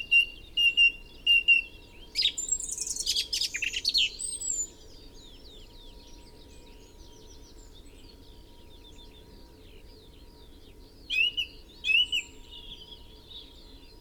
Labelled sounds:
Song Thrush (Turdus philomelos)
- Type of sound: song